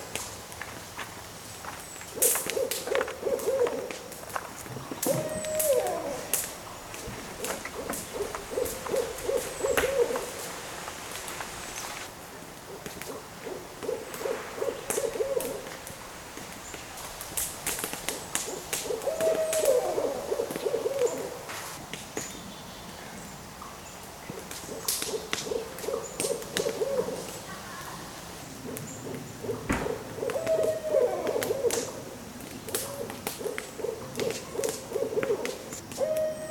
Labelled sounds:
Barred Owl (Strix varia)